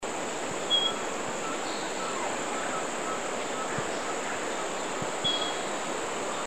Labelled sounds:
Fiery-capped Manakin (Machaeropterus pyrocephalus)
- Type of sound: call
- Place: Amazonia Lodge, Alto Madre de Dios, Peru
- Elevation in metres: 500
- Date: 2004-08-25